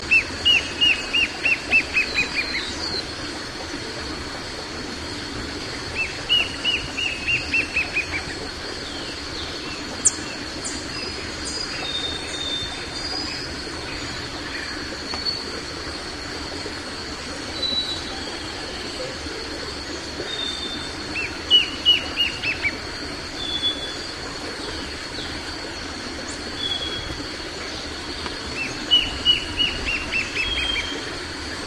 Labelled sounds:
Parker's Antbird (Cercomacroides parkeri)
- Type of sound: song
- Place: Hotel Tinamú Birding Nature Reserve, Colombia
- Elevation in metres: 1000
- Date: 2016-08-29 07:30